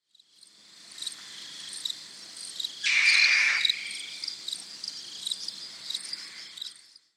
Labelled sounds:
Eastern Barn Owl (Tyto javanica)
- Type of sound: call
- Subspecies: delicatula
- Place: Buccarumbi, New South Wales, Australia
- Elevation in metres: 240
- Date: 2015-12-08 22:30